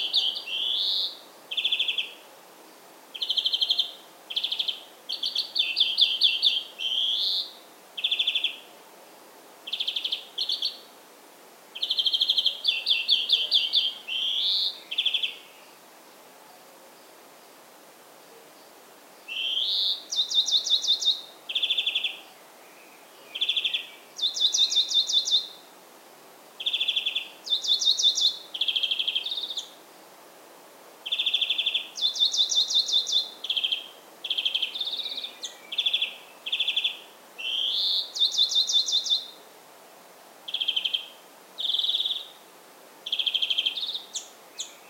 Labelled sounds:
European Greenfinch (Chloris chloris)
- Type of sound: song